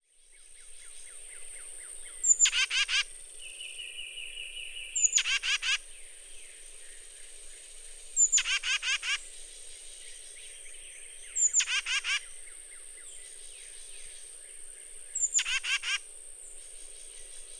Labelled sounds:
Black-crested Titmouse (Baeolophus atricristatus)
- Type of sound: call, song
- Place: Welder Wildlife Refuge, San Patricio County, Texas, United States
- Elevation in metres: 12
- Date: 2008-05-31 08:25